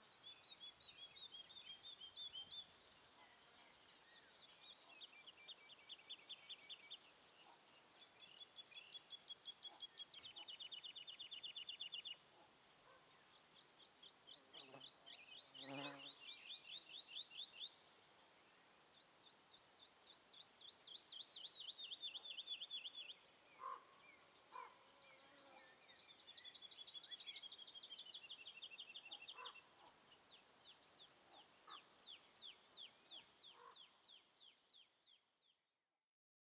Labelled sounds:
Woodlark (Lullula arborea)
- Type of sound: song